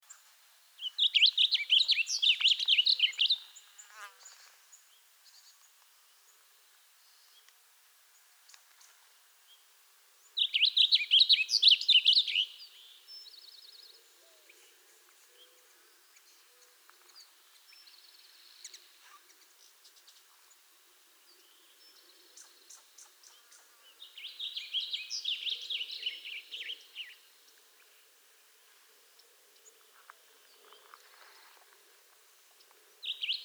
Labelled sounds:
Blue Grosbeak (Passerina caerulea)
- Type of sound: song
- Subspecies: interfusa
- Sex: male
- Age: adult
- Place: Silver Creek, Cave Creek Canyon, Cochise County, Arizona, United States
- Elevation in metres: 1500
- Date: 2022-07-30 07:23
- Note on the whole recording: probably a one-year-old male, like the blue-hooded plumage, but darker, still with a grayish-white belly and dull brown back, singing from 15 m up near the top of a sycamore before taking off to a distant juniper on the opposite slope (obvious decrease in gain)